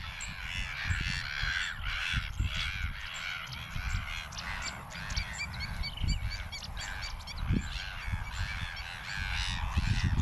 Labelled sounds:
Grey-headed Gull (Chroicocephalus cirrocephalus)
- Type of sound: call